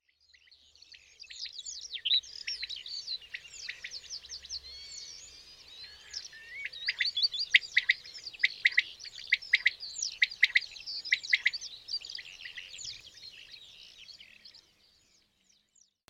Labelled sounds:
Common Quail (Coturnix coturnix)
- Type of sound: song
- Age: adult
- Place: Klazienaveen, Emmen, Drenthe, Netherlands
- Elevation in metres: 20
- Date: 2022-06-26 5:01